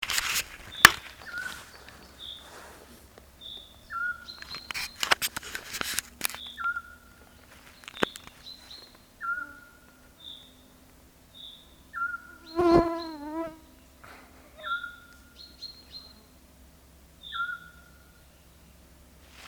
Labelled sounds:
Eurasian Scops Owl (Otus scops)
- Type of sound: song
- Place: Tyumensky District, Tyumenskaya oblast', Russian Federation
- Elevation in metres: 60
- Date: 2015-06-06 21:00